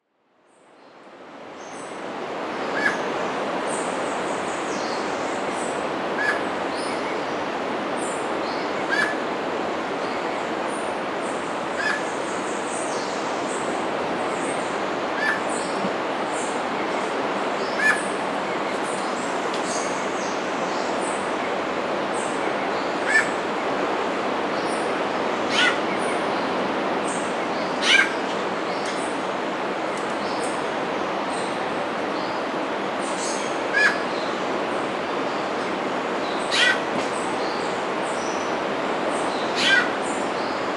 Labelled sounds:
White-necked Thrush (Turdus albicollis)
- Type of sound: call
- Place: Guarau, Peruibe, Sao Paulo, Brazil
- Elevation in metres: 150
- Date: 2022-05-26 08:05
- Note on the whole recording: Natural cat-like calls starting and ending with sweeter notes. Via Song Meter Mini w slight high pass filter for surf noise